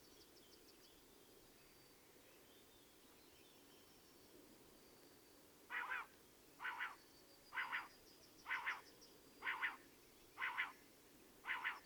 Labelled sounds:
Common Quail (Coturnix coturnix)